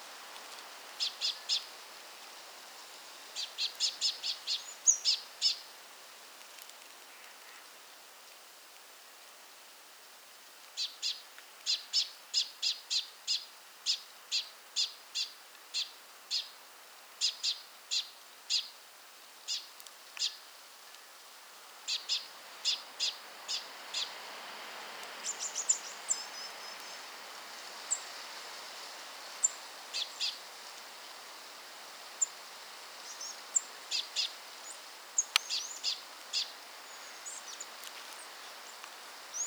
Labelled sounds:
Caspian Tit (Poecile hyrcanus)
- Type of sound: call